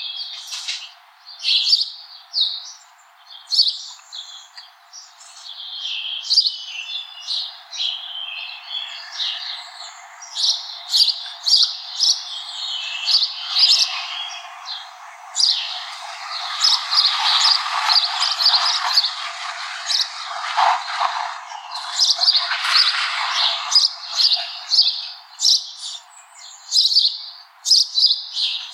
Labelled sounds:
House Sparrow (Passer domesticus)
- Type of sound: call